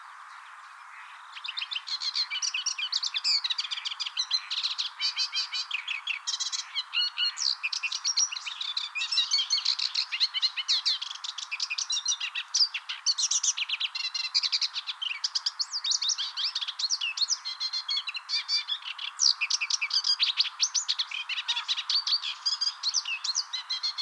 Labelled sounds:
Moustached Warbler (Acrocephalus melanopogon)
- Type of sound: song
- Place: S´Albufera, Mallorca, Spain
- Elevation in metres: 0
- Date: 2017-03-10 08:30